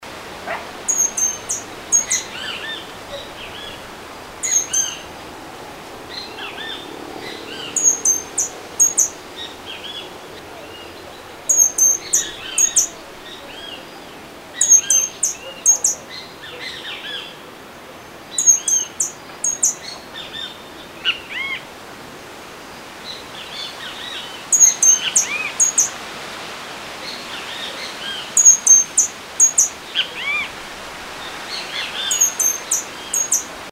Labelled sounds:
Rufous-tailed Hummingbird (Amazilia tzacatl)
- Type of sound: song
- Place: Hotel Bougainvillea, San Jose, Costa Rica
- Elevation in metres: 1200
- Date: 2014-01-06 08:00